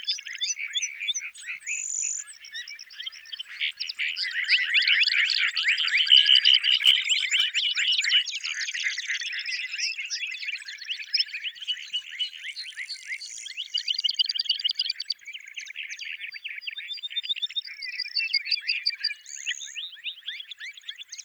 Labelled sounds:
Lark Bunting (Calamospiza melanocorys)